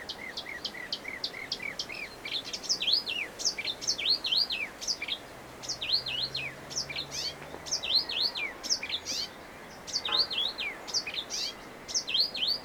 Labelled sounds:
Marsh Warbler (Acrocephalus palustris)
- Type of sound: song